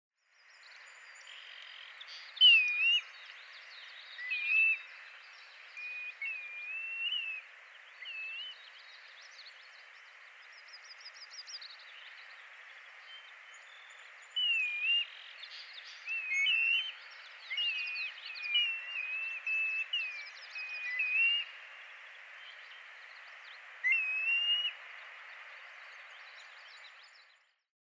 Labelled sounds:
Grey Plover (Pluvialis squatarola)
- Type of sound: call
- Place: Petit Manan Point, Washington Co, Maine, United States
- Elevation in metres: 10
- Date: 2012-05-21 08:10
- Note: there were a few birds present on mudflats, not seen calling